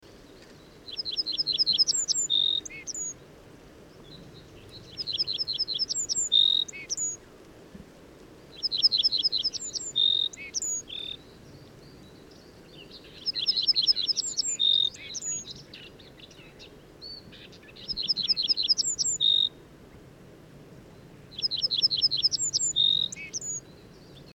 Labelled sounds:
Little Bunting (Emberiza pusilla)
- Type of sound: song
- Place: Khanty-Mansiyskiy Autonomous Okrug, Russia, Russian Federation
- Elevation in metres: 100
- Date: 2009-06-15 18:54
- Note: Male, bird seen and all is good